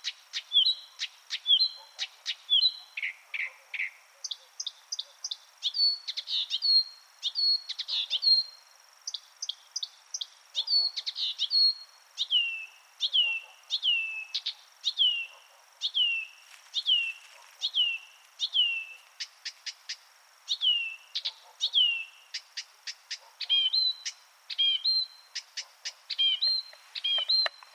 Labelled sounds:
Blyth's Reed Warbler (Acrocephalus dumetorum)
- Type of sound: song